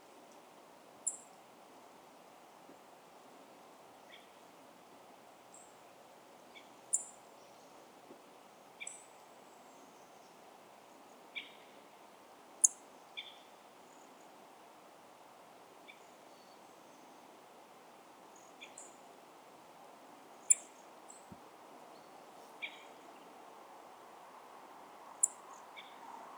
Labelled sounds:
Song Thrush (Turdus philomelos)
- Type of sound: call
- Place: Kåddis, Umeå, Västerbottens län, Sweden
- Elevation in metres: 60
- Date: 2017-08-02 07:00